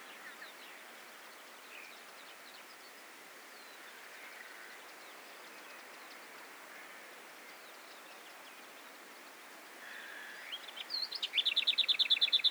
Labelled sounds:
Lesser Whitethroat (Curruca curruca)